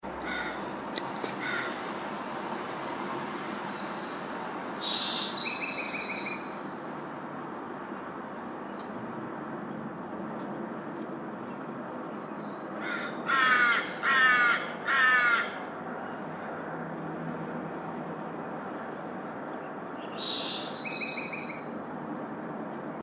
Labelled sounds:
Song Sparrow (Melospiza melodia)
- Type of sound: song
- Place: Brinnon, Jefferson County, Washington, United States
- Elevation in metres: 360
- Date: 2018-06-07 18:00